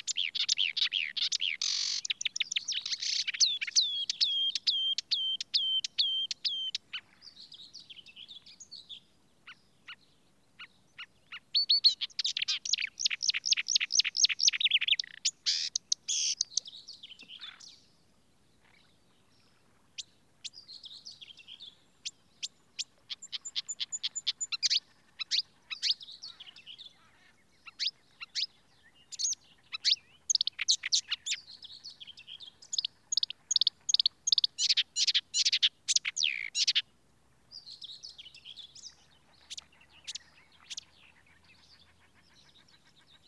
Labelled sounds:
Marsh Warbler (Acrocephalus palustris)
- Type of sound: song